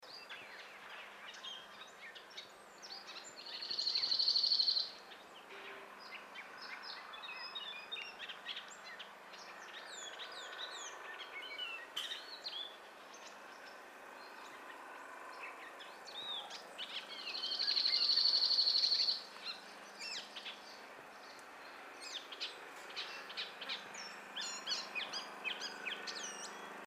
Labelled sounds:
Cirl Bunting (Emberiza cirlus)
- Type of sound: song
- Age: adult
- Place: Otok Pag, Pine afforestation near Povljana, Croatia
- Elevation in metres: 30
- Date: 2022-05-24 12:17